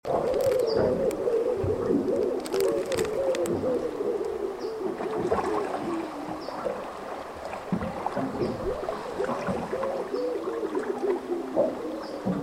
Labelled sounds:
Sclater's Myzomela (Myzomela sclateri)
- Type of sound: call
- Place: Restorf Island, Kimbe Bay, off Walindi, West New Britain Province, Papua New Guinea
- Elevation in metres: 20
- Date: 2014-08-03 17:00
- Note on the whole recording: Taped from the boat, they were feeding from flowering bushes and shrubs on the island, but hard to see well